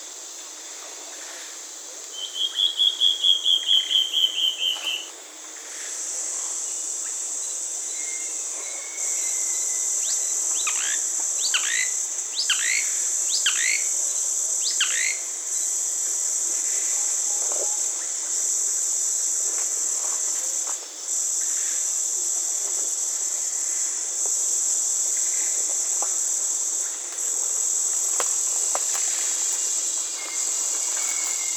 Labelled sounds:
Blue-crowned Manakin (Lepidothrix coronata)
- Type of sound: song